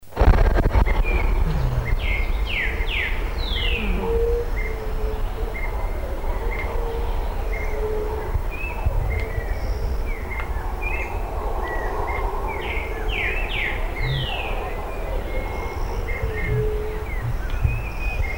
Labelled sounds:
Streaked Saltator (Saltator striatipectus)
- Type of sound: song
- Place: Reserva Los Besotes_Vereda Los Besotes (Cerro Los Besotes), municipio Valledupar, Cesar, Colombia
- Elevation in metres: 370
- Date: 2001-05-27 07:00